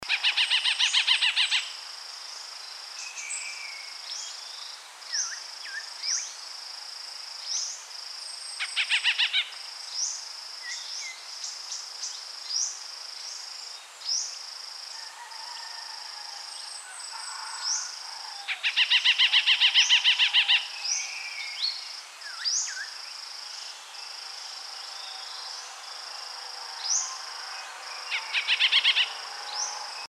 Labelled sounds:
Pied Triller (Lalage nigra)
- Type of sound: call
- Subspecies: nigra
- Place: Nug-As Forest, Alcoy, Cebu, Central Visayas, Philippines
- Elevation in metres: 750
- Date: 2020-02-29 10:21